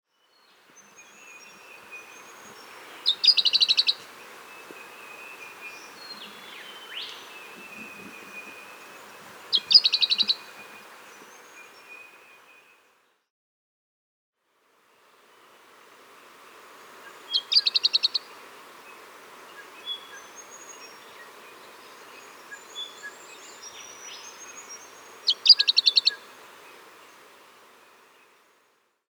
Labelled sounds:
Pink Robin (Petroica rodinogaster)
- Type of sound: song
- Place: Forth, Devonport City Council, Tasmania, Australia
- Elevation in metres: 50
- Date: 2019-09-26 08:30